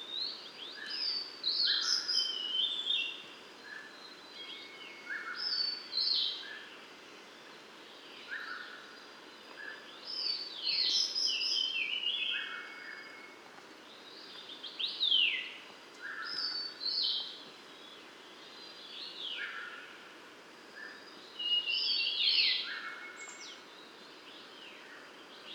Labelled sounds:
Steere's Liocichla (Liocichla steerii)
- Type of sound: call